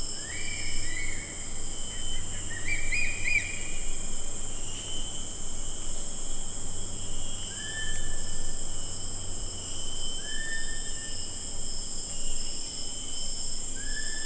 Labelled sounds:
Crested Serpent Eagle (Spilornis cheela)
- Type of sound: duet